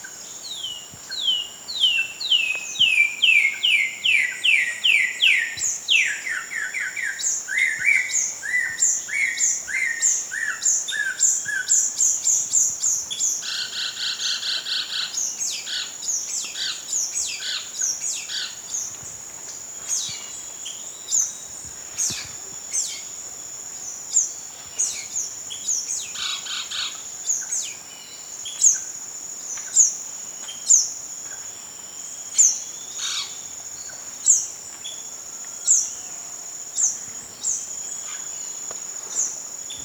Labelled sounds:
Lemon-spectacled Tanager (Chlorothraupis olivacea)
- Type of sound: song